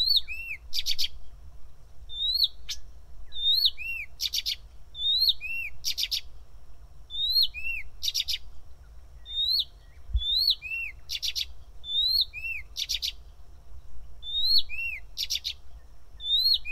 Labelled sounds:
Blyth's Reed Warbler (Acrocephalus dumetorum)